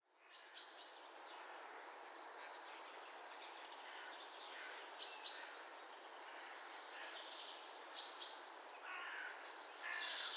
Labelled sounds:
Short-toed Treecreeper (Certhia brachydactyla)
- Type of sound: call, song
- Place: Gemeinde Meiningen (near Meiningen), Feldkirch District, Vorarlberg, Austria
- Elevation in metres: 440
- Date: 2022-02-23 10:30